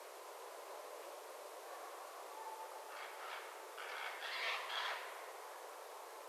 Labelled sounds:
Eurasian Jay (Garrulus glandarius)
- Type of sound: call
- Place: Stadtwald Augsburg, WEST OF LANGES GERÄUMT, Germany
- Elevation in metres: 500
- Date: 2015-08-12 10:00
- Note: "likely 'desperate call'" -- in mixed forest -- sound was trapped! - perhaps near nest. -same birds as XC270121 - XC270118 - XC269952 - XC267292